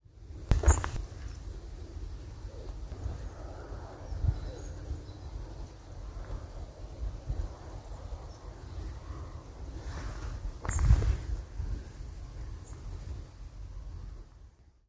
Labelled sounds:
Spotted Flycatcher (Muscicapa striata)
- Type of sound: call
- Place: Bonchurch Down (near Ventnor), Isle of Wight, England, United Kingdom
- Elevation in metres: 160
- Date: 2021-09-06 08:00
- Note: 00:10